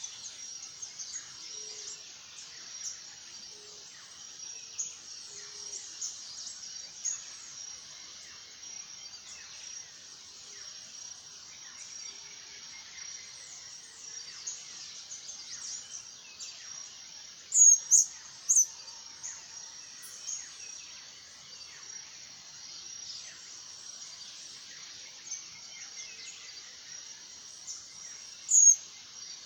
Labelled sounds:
Rufous-tailed Hummingbird (Amazilia tzacatl)
- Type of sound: song